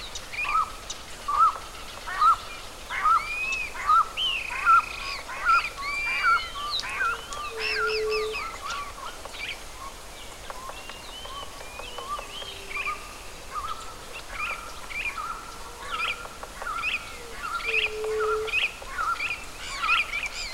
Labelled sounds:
Long-tailed Wood Partridge (Dendrortyx macroura)
- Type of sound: song